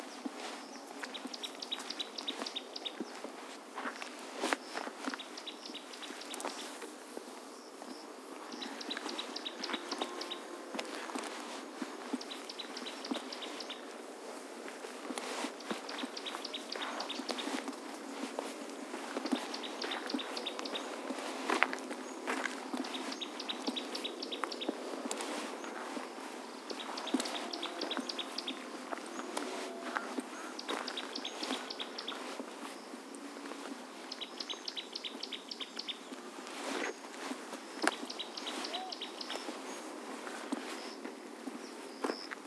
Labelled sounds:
Green-backed Camaroptera (Camaroptera brachyura)
- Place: Karatu, Karatu, Arusha Region, Tanzania
- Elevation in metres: 1500
- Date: 2023-04-27 17:30